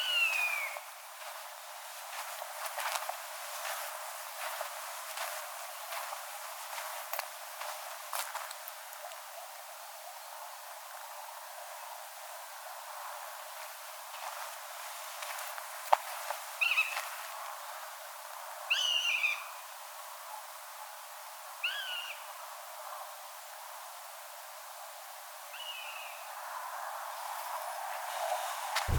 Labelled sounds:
Common Buzzard (Buteo buteo)
- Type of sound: flight call